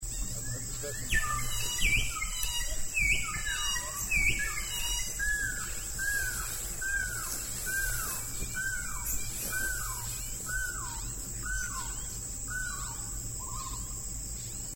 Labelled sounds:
Spangled Drongo (Dicrurus bracteatus)
- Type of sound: song
- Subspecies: atrocaeruleus
- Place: Foli, Halmahera, Indonesia
- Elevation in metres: 150
- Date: 2011-08-21 08:30